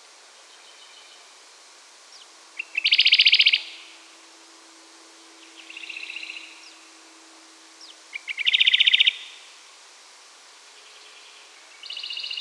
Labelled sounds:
Radde's Warbler (Phylloscopus schwarzi)
- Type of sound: song